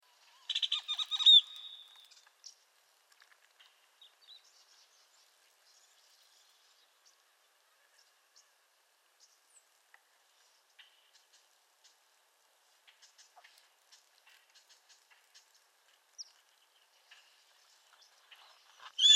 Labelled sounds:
Great-tailed Grackle (Quiscalus mexicanus)
- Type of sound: song
- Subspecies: monsoni
- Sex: male
- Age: adult
- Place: San Bernardino National Wildlife Refuge, Cochise County, Arizona, United States
- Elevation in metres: 1100
- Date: 2019-12-07 12:18
- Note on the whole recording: subspecies monsoni historically (but intergrades now??)